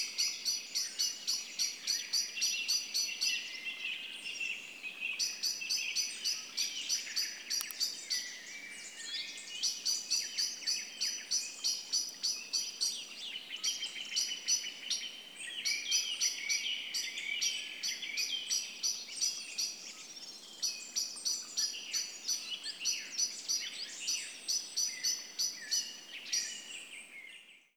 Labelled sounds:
Common Blackbird (Turdus merula)
- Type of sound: call